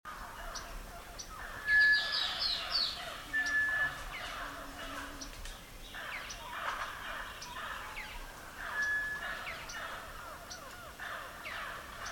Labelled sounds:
Black-throated Antbird (Myrmophylax atrothorax)